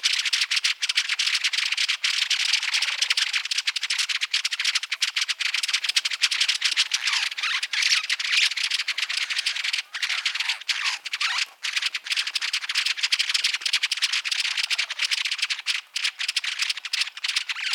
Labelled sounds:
White-browed Sparrow-Weaver (Plocepasser mahali)
- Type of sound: alarm call
- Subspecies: melanorhynchus
- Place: Sandia Lodge nr Lake Baringo, Kenya
- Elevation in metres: 1000
- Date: 2018-11-19 05:54